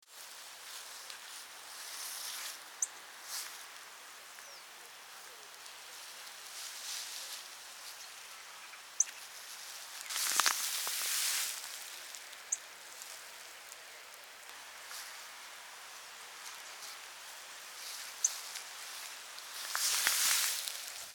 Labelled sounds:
Little Bunting (Emberiza pusilla)
- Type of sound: call
- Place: Krynica Morska, nowodworski, pomorskie, Poland
- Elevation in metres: 0
- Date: 2016-09-23 13:00